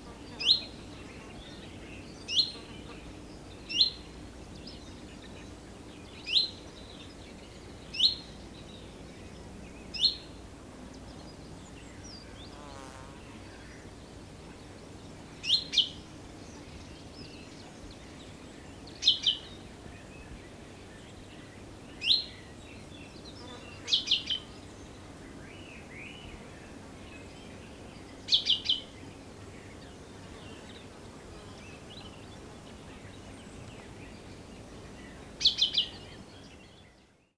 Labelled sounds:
Common Chaffinch (Fringilla coelebs)
- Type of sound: call